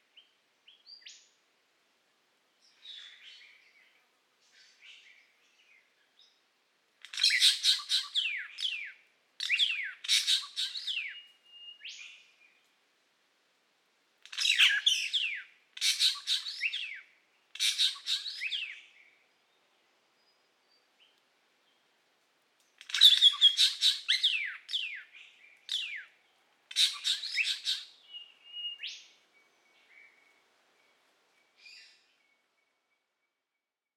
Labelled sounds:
Tooth-billed Bowerbird (Scenopoeetes dentirostris)
- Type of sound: song